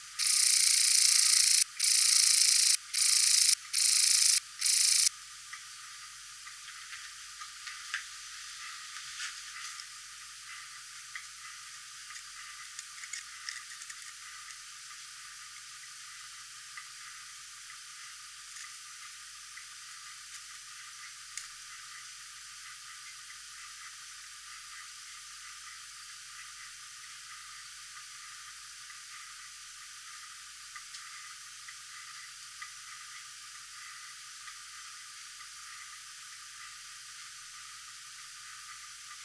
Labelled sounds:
Gavrogo Bush-cricket (Rhacocleis crypta)
- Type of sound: calling song